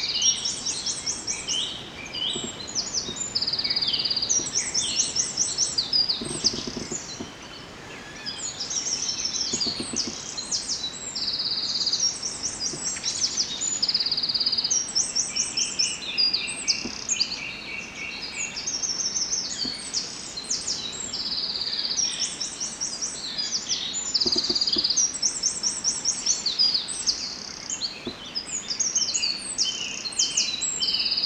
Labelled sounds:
Eurasian Wren (Troglodytes troglodytes)
- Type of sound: song